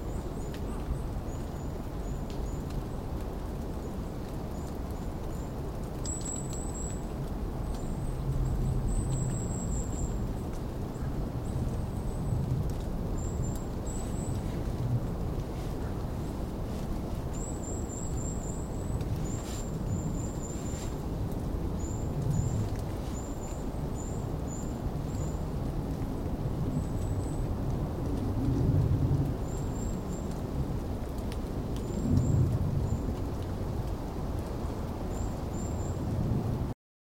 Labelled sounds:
Common Firecrest (Regulus ignicapilla)
- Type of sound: call